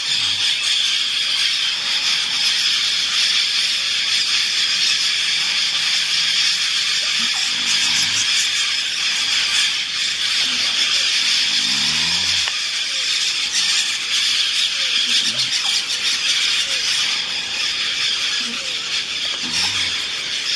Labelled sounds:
White-winged Parakeet (Brotogeris versicolurus)
- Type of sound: song